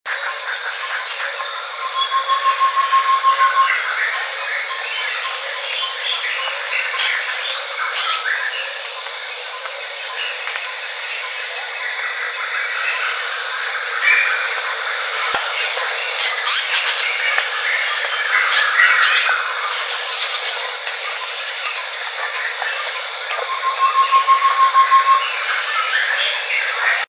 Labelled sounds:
Blue-headed Crested Flycatcher (Trochocercus nitens)
- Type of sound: song
- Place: Rhoko Forest (Cercopan), Iko Esai, Cross River., Nigeria
- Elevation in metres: 150
- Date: 2015-04-02 08:30